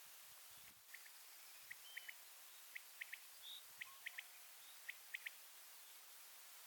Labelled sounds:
Common Quail (Coturnix coturnix)
- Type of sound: song
- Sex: male
- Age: adult
- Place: Santans, Jura, Bourgogne-Franche-Comté, France
- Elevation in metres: 220
- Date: 2021-05-01 07:30